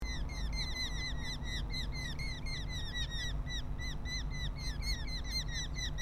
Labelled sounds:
Eurasian Hobby (Falco subbuteo)
- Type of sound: nocturnal flight call
- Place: Arrondissement de Lisieux (near Petiville), Calvados, Normandie, France
- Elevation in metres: 20
- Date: 2023-09-20 07:00
- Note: regularly at this time